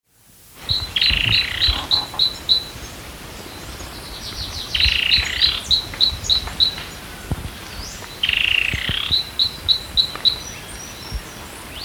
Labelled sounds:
Grey-headed Antbird (Ampelornis griseiceps)
- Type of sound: song
- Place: Loja: Bosque de Hanne, 2 km WSW Utuana, Ecuador
- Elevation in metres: 2450
- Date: 2000-02-04